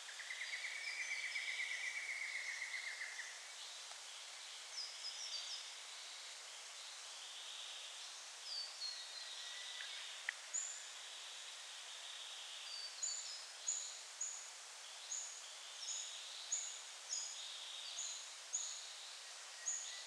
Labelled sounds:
Paradise Riflebird (Ptiloris paradiseus)
- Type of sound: call